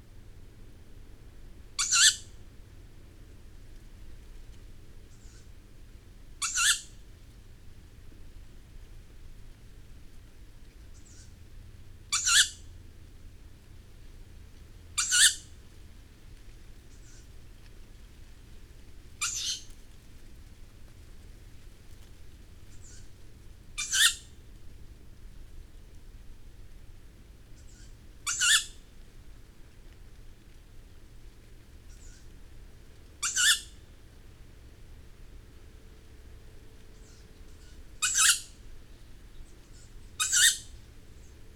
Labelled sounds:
Tawny Owl (Strix aluco)
- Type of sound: call